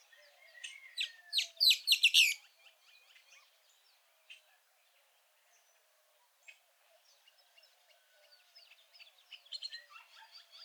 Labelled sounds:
Social Flycatcher (Myiozetetes similis)
- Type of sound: call
- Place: El Fuerte, Sinaloa, Mexico
- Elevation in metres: 70
- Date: 2020-03-21 08:00